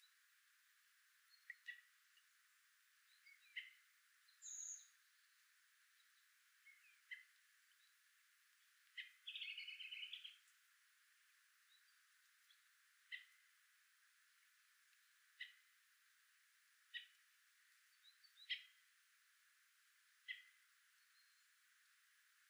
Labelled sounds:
Redwing (Turdus iliacus)
- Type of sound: call
- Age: adult
- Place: Dahme-Spreewald (near Heidesee), Brandenburg, Germany
- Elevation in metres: 40
- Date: 2023-12-10 08:12